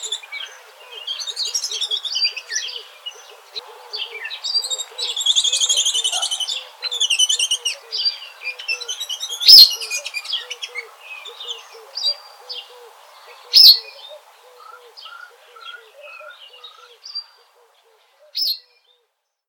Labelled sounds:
Amethyst Sunbird (Chalcomitra amethystina)
- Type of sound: call